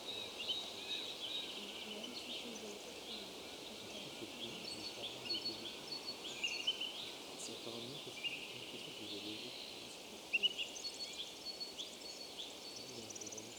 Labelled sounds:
Booted Eagle (Hieraaetus pennatus)